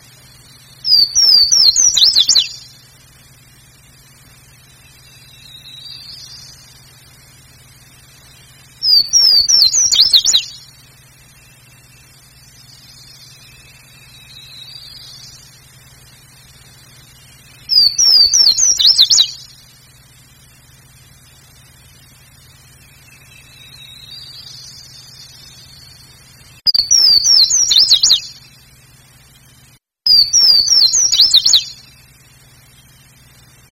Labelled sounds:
Swainson's Warbler (Limnothlypis swainsonii)
- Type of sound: song